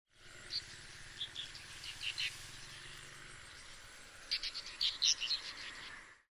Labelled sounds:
Preuss's Cliff Swallow (Petrochelidon preussi)
- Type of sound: call
- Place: Cape Coast - Twifo Praso Road, Ghana
- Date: 2022-03-21 17:00
- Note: Calls at a colony under a bridge along a busy road